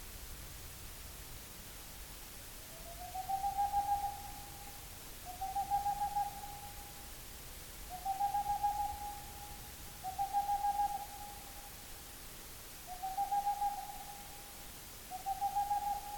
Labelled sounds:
Boreal Owl (Aegolius funereus)
- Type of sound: song